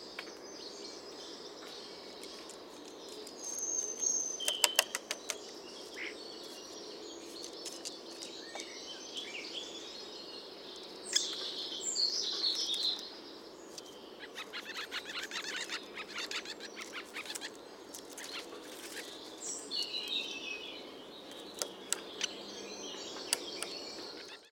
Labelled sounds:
Great Spotted Woodpecker (Dendrocopos major)
- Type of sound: call